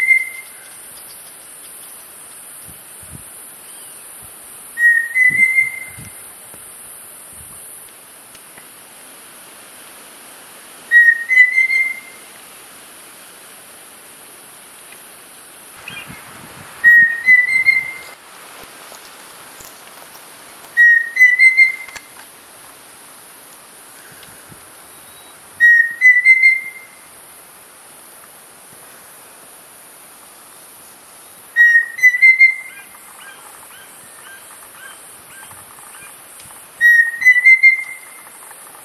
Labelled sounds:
Pheasant Cuckoo (Dromococcyx phasianellus)
- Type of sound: song